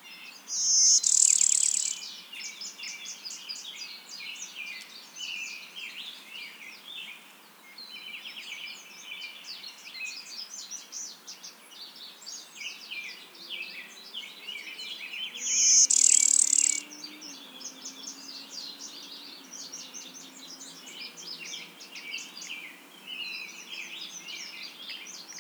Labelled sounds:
Blue-winged Warbler (Vermivora cyanoptera)
- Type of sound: song